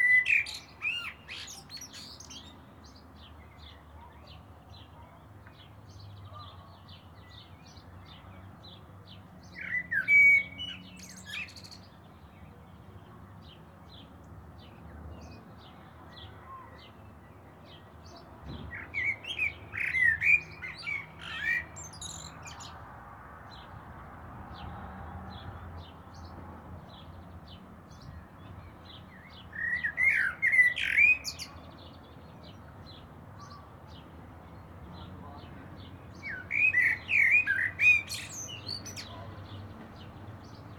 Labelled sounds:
Common Blackbird (Turdus merula)
- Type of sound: song